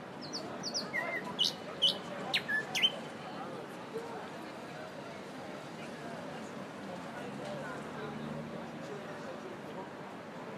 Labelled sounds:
Thrush Nightingale (Luscinia luscinia)
- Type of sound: song